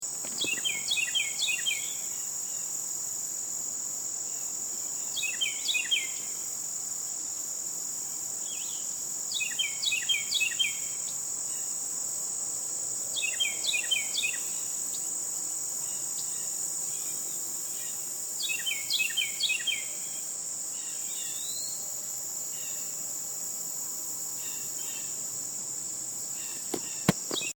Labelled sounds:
Carolina Wren (Thryothorus ludovicianus)
- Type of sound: song
- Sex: male
- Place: Tama (near Burlington), Des Moines, Iowa, United States
- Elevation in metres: 220
- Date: 2013-09-09
- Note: This is the same bird as XC147165 who began singing again shortly after that recording was made but from a lower perch in the underbrush